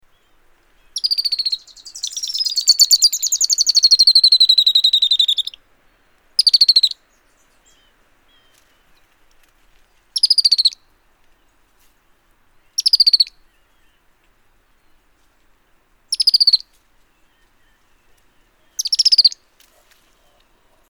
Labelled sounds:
Marcapata Spinetail (Cranioleuca marcapatae)
- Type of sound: song
- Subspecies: weskei
- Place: Apalla-Andamarca Road, Junin, Peru
- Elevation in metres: 2800
- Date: 2011-09-30 11:00